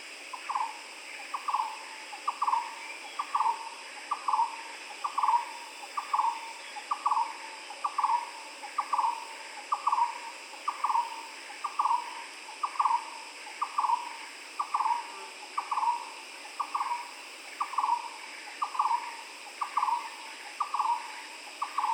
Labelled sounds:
Black-browed Barbet (Psilopogon oorti)
- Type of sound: song